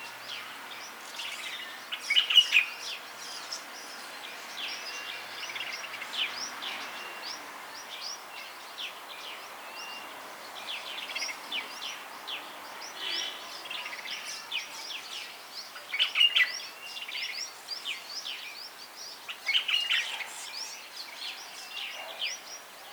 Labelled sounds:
Somali Bulbul (Pycnonotus somaliensis)
- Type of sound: song